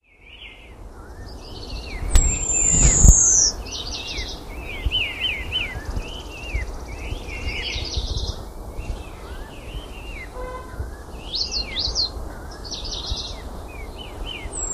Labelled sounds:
Hume's Leaf Warbler (Phylloscopus humei)
- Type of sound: song
- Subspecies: mandellii
- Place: Laoye Shan, Datong, Qinghai, China
- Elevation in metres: 2800
- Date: 2013-06-12 08:00